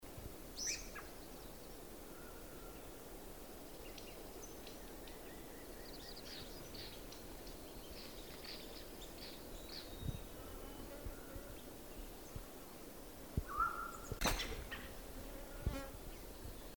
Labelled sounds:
American Robin (Turdus migratorius)
- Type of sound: call
- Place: Observatorio area, Sierra San Pedro Martir, Baja California, Mexico
- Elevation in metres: 2500
- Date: 2006-05-09
- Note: wretched recording, but this is actually a rare breeder here and the only cut I have